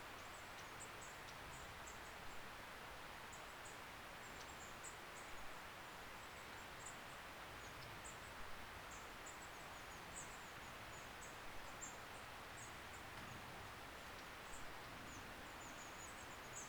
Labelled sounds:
Long-tailed Tit (Aegithalos caudatus)
- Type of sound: call